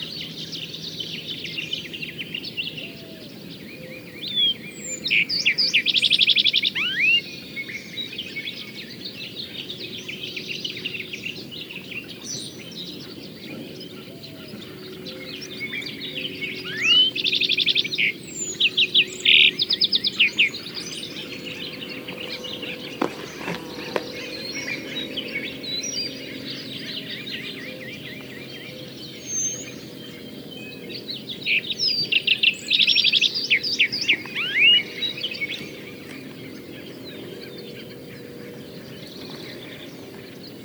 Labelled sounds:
Lark Sparrow (Chondestes grammacus)
- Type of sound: song